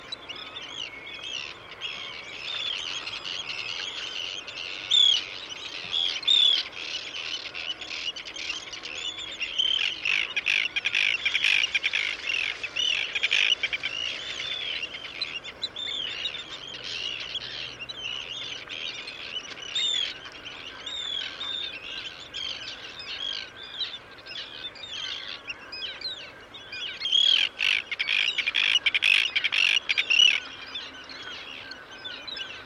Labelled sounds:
Arctic Tern (Sterna paradisaea)
- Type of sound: call, flight call
- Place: Straumsbukta, Norway
- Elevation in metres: 2
- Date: 2014-05-23 06:00